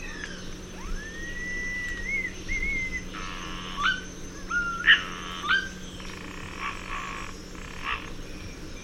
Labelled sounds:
Comoros Green Pigeon (Treron griveaudi)
- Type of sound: song
- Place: Miringoni, Fomboni, Mwali, Comoros
- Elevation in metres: 220
- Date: 2017-10-13 07:00